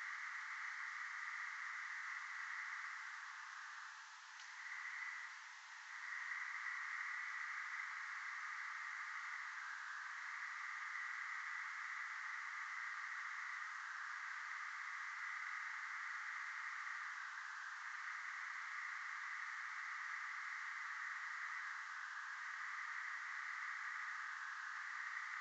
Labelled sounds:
European Nightjar (Caprimulgus europaeus)
- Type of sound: song